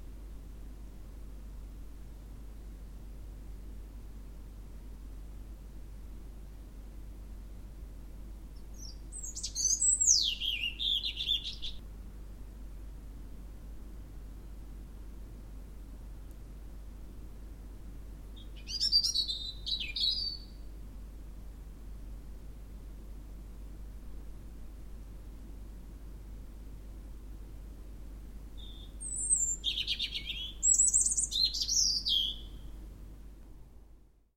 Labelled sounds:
European Robin (Erithacus rubecula)
- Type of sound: song